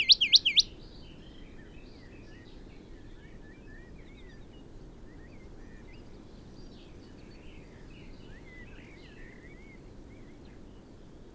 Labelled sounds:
Willow Warbler (Phylloscopus trochilus)
- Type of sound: song